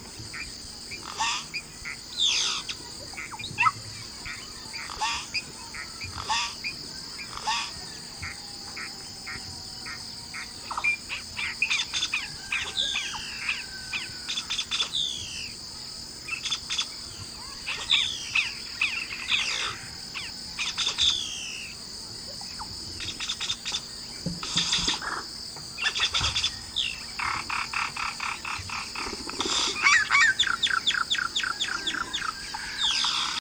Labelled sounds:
Yellow-rumped Cacique (Cacicus cela)
- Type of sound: call